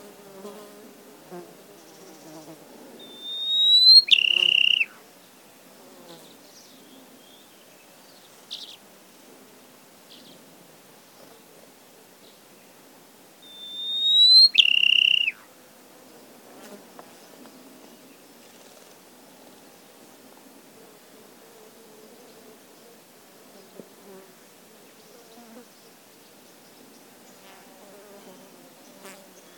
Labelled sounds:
African Rock Pipit (Anthus crenatus)
- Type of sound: song